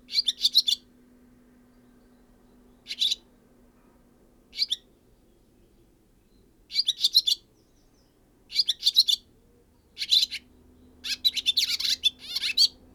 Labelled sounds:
Barn Swallow (Hirundo rustica)
- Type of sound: song